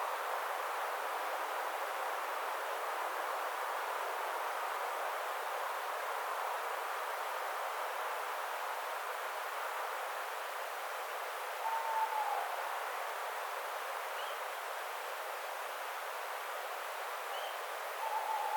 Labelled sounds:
Tawny Owl (Strix aluco)
- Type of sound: song